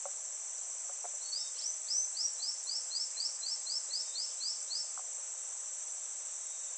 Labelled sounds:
Red-throated Sunbird (Anthreptes rhodolaemus)
- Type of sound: song
- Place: SAFE project, Sabah, Borneo, Malaysia
- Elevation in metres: 403
- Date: 2018-03-08 12:06
- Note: Same individual as recording XC444150 Bird not seen, but it sounds strongly like the recording XC192501. Please correct me if I'm wrong